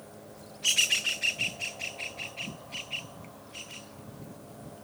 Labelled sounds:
White-throated Kingfisher (Halcyon smyrnensis)
- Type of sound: call
- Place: Song Phi Nong, Kaeng Krachan District, Phetchaburi, Thailand
- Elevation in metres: 110
- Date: 2023-11-24 11:58